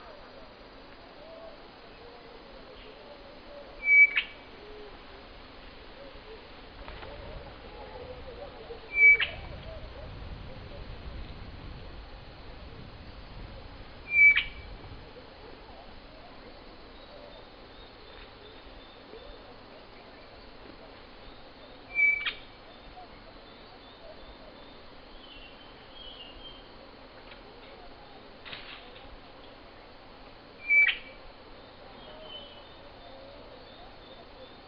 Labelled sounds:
Rwenzori Batis (Batis diops)
- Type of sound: call
- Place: Rubanda, Kabale, Western Region, Uganda
- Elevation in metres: 2400
- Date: 2018-07-12 00:00